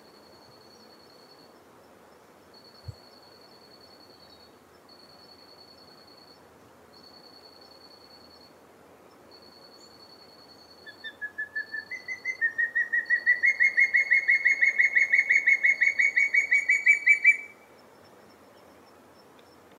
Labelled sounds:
Great Black Hawk (Buteogallus urubitinga)
- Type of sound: song